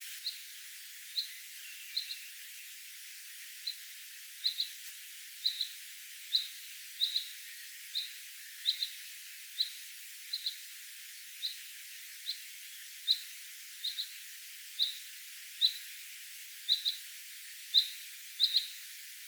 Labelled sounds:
Common Chaffinch (Fringilla coelebs)
- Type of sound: alarm call
- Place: Siebentischwald, Augsburg, Bavarian Swabia, Bavaria -weLAGERÄ-kl.tan, Germany
- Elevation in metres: 500
- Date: 2016-04-11 19:00